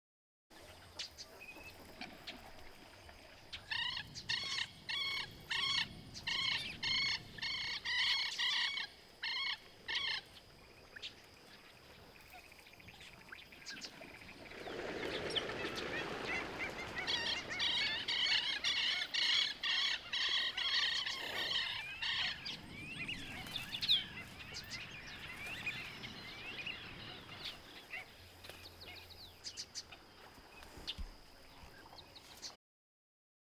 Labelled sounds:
Southern Lapwing (Vanellus chilensis)
- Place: Humedal La Capilla, Malloa, Chile
- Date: 2023-03-08 11:00